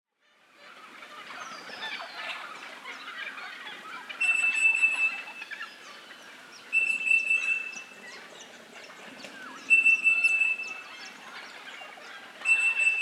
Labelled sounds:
Eastern Rosella (Platycercus eximius)
- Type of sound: song
- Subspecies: eximius
- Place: The Pilliga, New South Wales, Australia
- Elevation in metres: 320
- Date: 2020-06-27 09:00